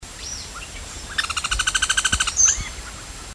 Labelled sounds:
Sepia-capped Flycatcher (Leptopogon amaurocephalus)
- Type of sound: song
- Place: Lençois, Bahia. Road to Remanso, Brazil
- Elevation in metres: 480
- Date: 1994-10-16 08:00